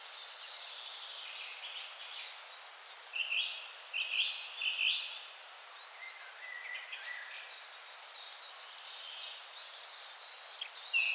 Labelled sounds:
Goldcrest (Regulus regulus)
- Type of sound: song